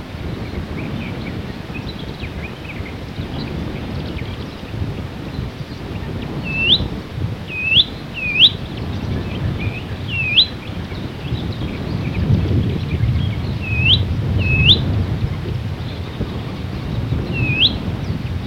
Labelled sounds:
Blyth's Reed Warbler (Acrocephalus dumetorum)
- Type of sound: song